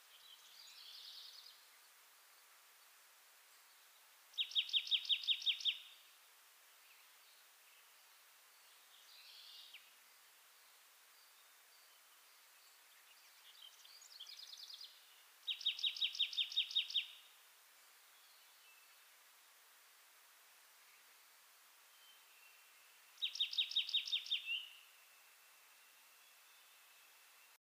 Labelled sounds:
Yellow-eyed Junco (Junco phaeonotus)
- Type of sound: song